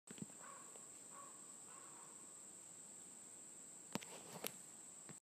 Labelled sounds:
Northern Raven (Corvus corax)
- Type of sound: flight call
- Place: New Kensington, Allegheny County, Pennsylvania, United States
- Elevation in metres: 320
- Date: 2015-09-06 12:30